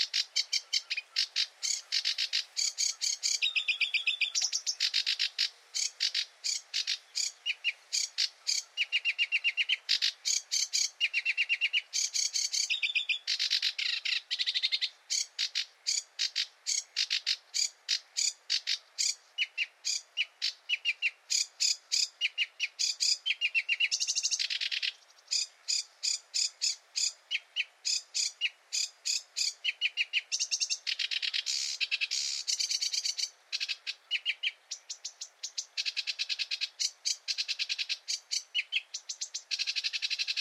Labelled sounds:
Sedge Warbler (Acrocephalus schoenobaenus)
- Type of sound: song